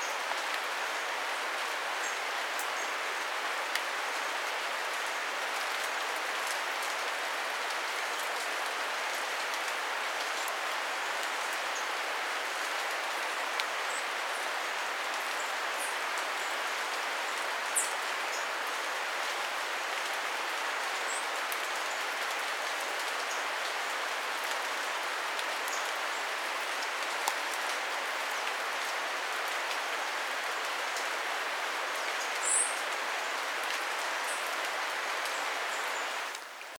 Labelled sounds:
Yellow-whiskered Bush Tanager (Chlorospingus parvirostris)
- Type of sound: call